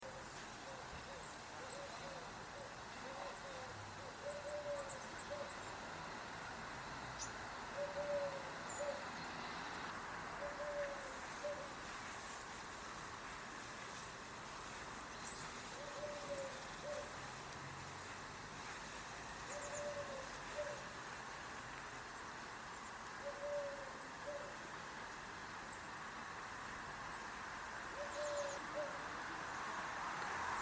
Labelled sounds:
Eurasian Collared Dove (Streptopelia decaocto)
- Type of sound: call
- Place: Langgewann, Heidelberg, Baden-Württemberg, DE, Germany
- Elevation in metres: 110
- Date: 2021-11-23 08:59